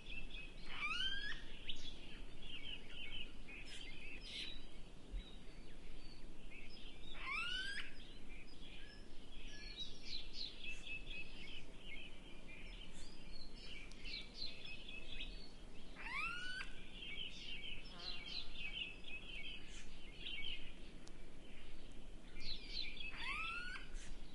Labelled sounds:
Smooth-billed Ani (Crotophaga ani)
- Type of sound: call